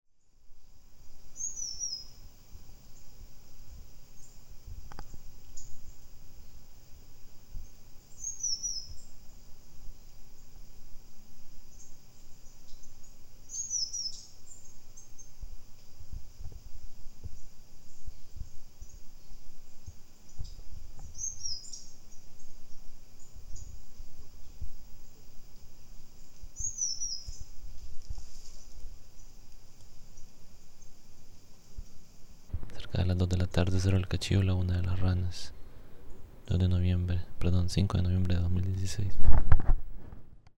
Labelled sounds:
White-winged Tanager (Piranga leucoptera)
- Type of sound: song
- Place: Juayua, Sonsonate, El Salvador
- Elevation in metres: 1800
- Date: 2016-11-05 14:00